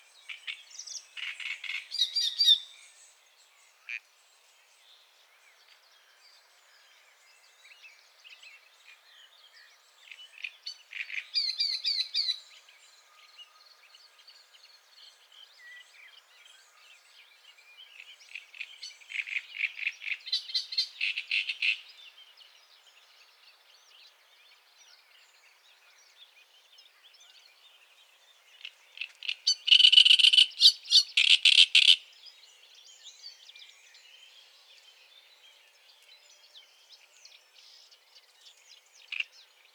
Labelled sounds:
Great Reed Warbler (Acrocephalus arundinaceus)
- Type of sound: flight call, song
- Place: Hersfeld-Rotenburg (near Wildeck), Kassel, Hessen, Germany
- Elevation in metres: 220
- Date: 2022-06-02 07:30